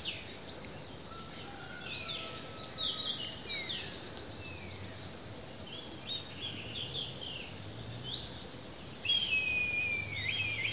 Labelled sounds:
Red Kite (Milvus milvus)
- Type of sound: call